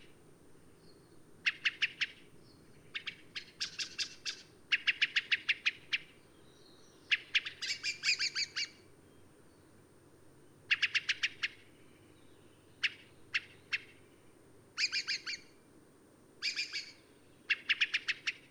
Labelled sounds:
Red-throated Thrush (Turdus ruficollis)
- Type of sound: call